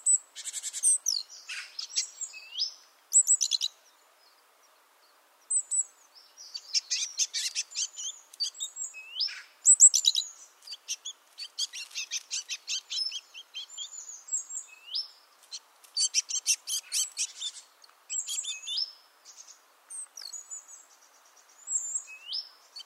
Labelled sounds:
Great Tit (Parus major)
- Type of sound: call